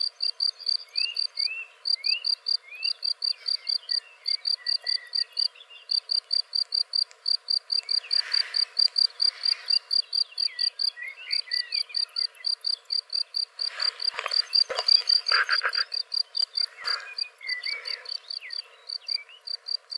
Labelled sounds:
Field Cricket (Gryllus campestris)
- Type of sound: song